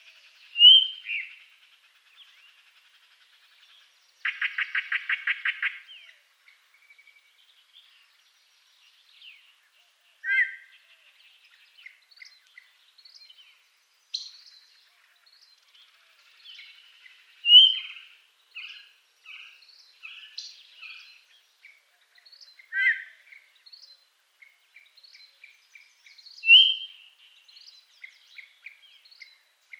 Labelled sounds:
Yellow-breasted Chat (Icteria virens)
- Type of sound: song